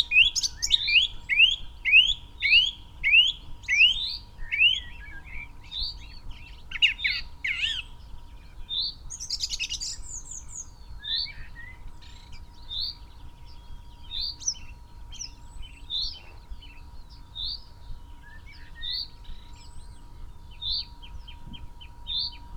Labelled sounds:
Song Thrush (Turdus philomelos)
- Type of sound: song